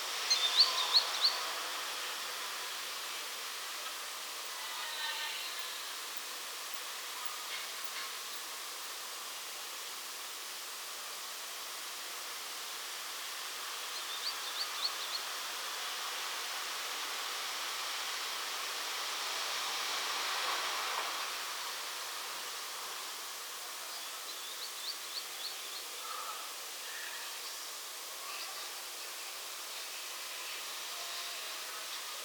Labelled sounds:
Green Sandpiper (Tringa ochropus)
- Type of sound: nocturnal flight call